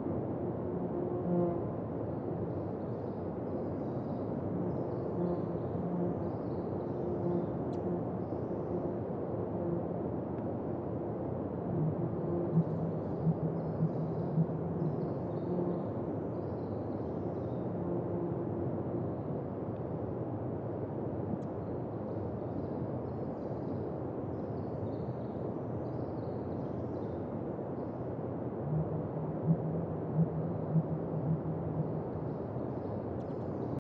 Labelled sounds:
Sooty Grouse (Dendragapus fuliginosus)
- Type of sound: song